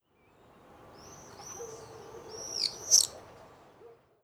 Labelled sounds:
Common Swift (Apus apus)
- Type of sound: flight call
- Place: Ribeira de Pena e Santo Aleixo de Além-Tâmega (near Ribeira de Pena), Ribeira de Pena, Vila Real, Portugal
- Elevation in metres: 460
- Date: 2023-07-19 7:00
- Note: Bird recorded near the colony (in a residential house)